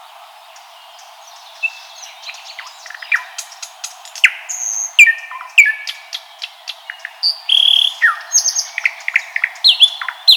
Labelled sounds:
Thrush Nightingale (Luscinia luscinia)
- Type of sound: song